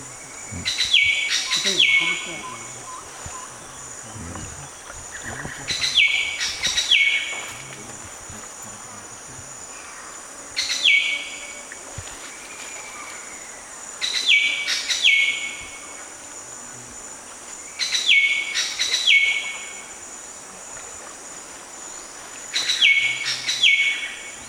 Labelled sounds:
Spangled Drongo (Dicrurus bracteatus)
- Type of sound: call
- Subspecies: carbonarius
- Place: Klasow Valley, Sorong, Papua Barat, Indonesia
- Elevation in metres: 100
- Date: 2017-11-02